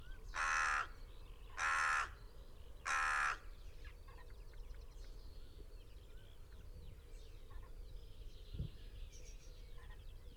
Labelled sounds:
Carrion Crow (Corvus corone)
- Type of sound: call
- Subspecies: corone
- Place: Ryedale District (near Helperthorpe), North Yorkshire, England, United Kingdom
- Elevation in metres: 90
- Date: 2018-03-11 06:18